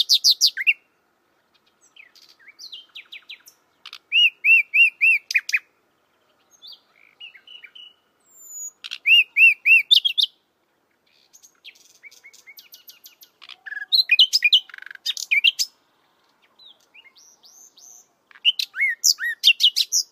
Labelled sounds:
Common Nightingale (Luscinia megarhynchos)
- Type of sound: aberrant